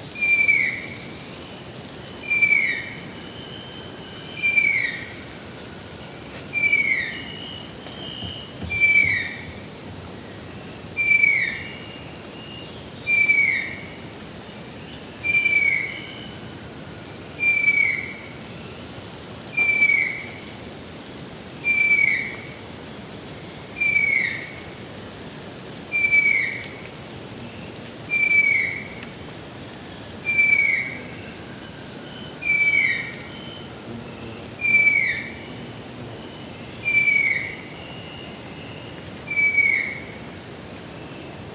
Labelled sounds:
Rufous-crowned Antpitta (Pittasoma rufopileatum)
- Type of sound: song